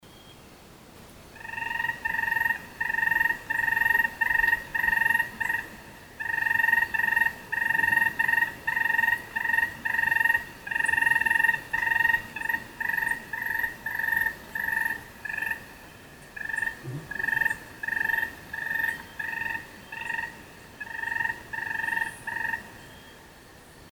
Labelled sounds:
Tatama Tapaculo (Scytalopus alvarezlopezi)
- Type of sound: song
- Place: DMI Agualinda, Apia, Risaralda, Colombia
- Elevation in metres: 2100
- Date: 2011-12-24 10:28